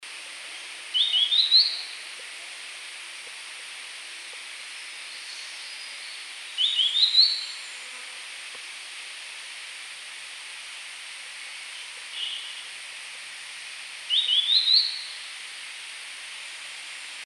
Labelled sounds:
Grey-headed Canary-flycatcher (Culicicapa ceylonensis)
- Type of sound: song
- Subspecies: antioxantha
- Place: Mt Ijen access road, Kabupaten Banyuwangi, Jawa Timur, Indonesia
- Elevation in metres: 1700
- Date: 2019-02-21 07:52